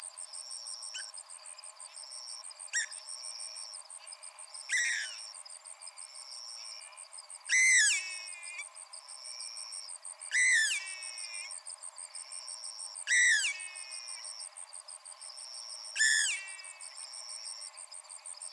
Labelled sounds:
Australasian Swamphen (Porphyrio melanotus)
- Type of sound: call
- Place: Roebuck Plains, Shire of Broome, Western Australia, Australia
- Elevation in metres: 10
- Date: 2023-01-15 22:50
- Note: High pass filter to 1000 Hz (12 dB) in Audacity; stereo; 48 kHz